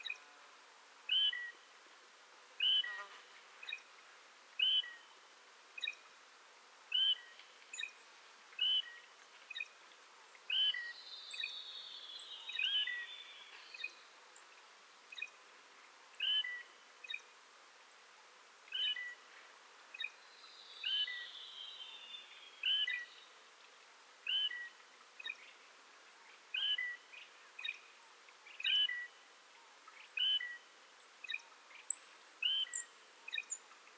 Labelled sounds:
Loggerhead Shrike (Lanius ludovicianus)